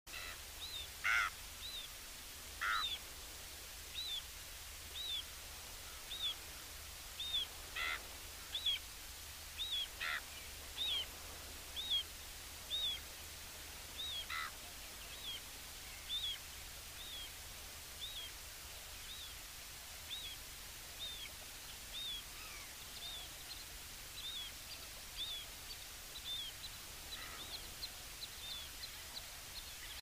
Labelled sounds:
Slender-billed Gull (Chroicocephalus genei)
- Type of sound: begging call, call
- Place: salinas de bonanza, sanlúcar de barrameda, cádiz, andalucía, Spain
- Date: 2016-08-07